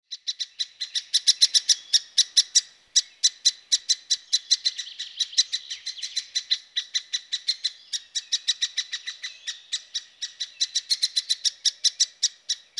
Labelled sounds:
Lesser Spotted Woodpecker (Dryobates minor)
- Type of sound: alarm call
- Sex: female, male
- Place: Tivedens National Park, Västergötland, Sweden
- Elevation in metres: 170
- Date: 2015-06-21 04:46